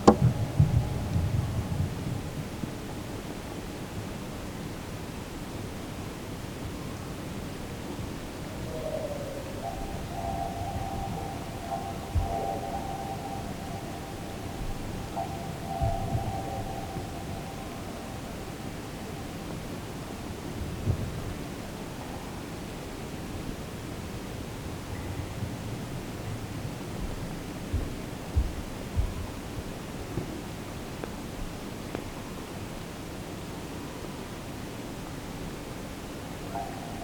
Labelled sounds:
Ural Owl (Strix uralensis)
- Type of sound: song